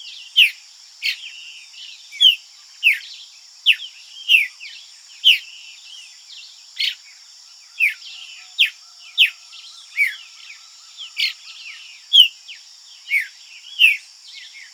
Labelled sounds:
Streaked Saltator (Saltator striatipectus)
- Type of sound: song